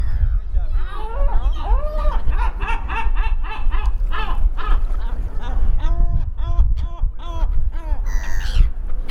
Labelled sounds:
Yellow-legged Gull (Larus michahellis)
- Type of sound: call
- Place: Barcelona, Barcelona, Catalunya, Spain
- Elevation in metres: 0
- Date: 2018-12-09 15:00